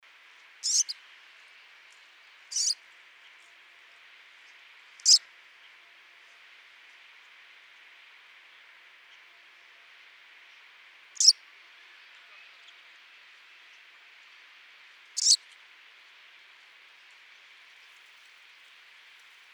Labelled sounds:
European Serin (Serinus serinus)
- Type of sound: call
- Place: Gentbrugse Meersen (south), Destelbergen, Oost-Vlaanderen, Belgium
- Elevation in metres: 0
- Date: 2021-01-17